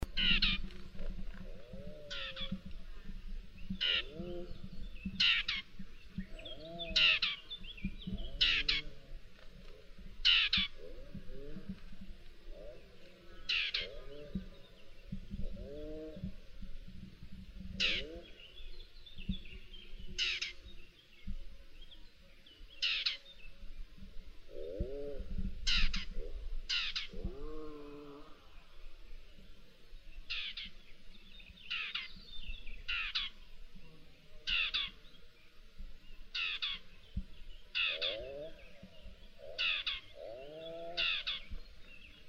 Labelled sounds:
Dartford Warbler (Curruca undata)
- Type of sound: call
- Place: Bocchigliero (CS), Italy
- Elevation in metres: 1000
- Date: 2012-07-08 07:12